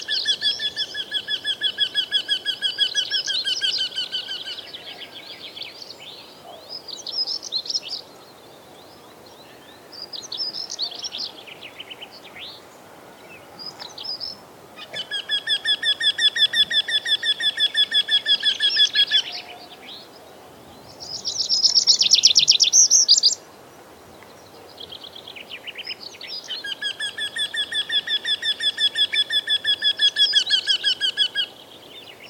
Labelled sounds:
Eurasian Wryneck (Jynx torquilla)
- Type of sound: song